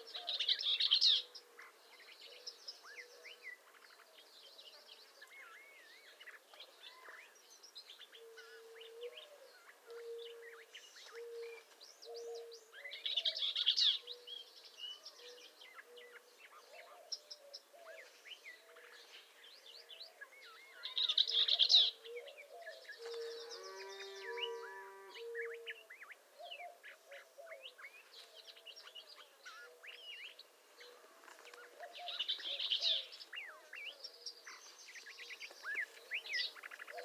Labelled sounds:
Curve-billed Thrasher (Toxostoma curvirostre)